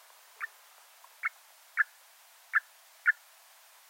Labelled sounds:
Junin Grebe (Podiceps taczanowskii)
- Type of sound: call
- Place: Lake Junin (Junin), Peru
- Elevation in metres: 4100
- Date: 2015-06-03 08:30